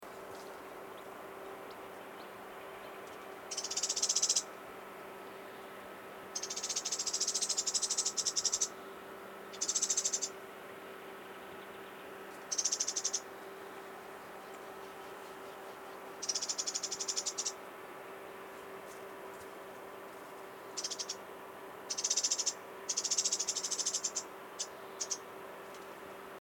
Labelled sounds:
Cetti's Warbler (Cettia cetti)
- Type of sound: call
- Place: Tierra de Alba, Salamanca (near Alba de Tormes), Salamanca, Castilla y León, Spain
- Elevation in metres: 800
- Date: 2022-07-24 10:30